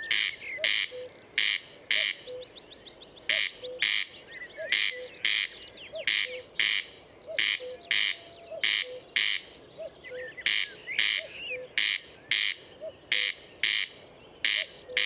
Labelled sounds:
Corn Crake (Crex crex)
- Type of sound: song